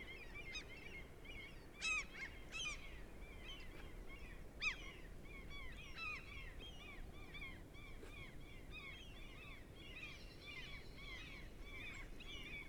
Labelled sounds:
Common Gull (Larus canus)
- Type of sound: flight call